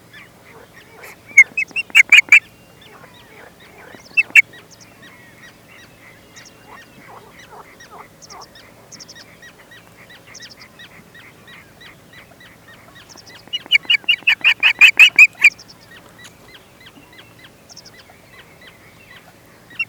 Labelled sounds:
Common Tern (Sterna hirundo)